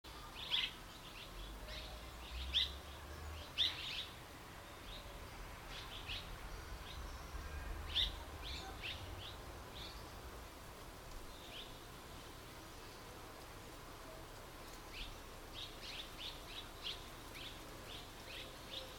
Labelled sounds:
Red-rumped Swallow (Cecropis daurica)
- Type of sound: call, flight call, song
- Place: Santa María de Trassierra, Córdoba, Andalucía, Spain
- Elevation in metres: 400
- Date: 2017-08-20